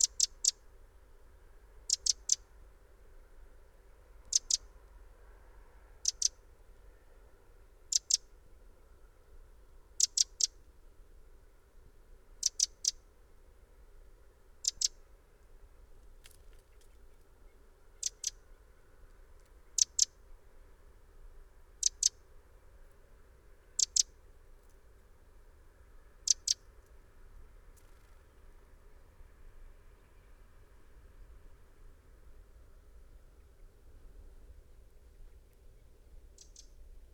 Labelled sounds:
Eurasian Wren (Troglodytes troglodytes)
- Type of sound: call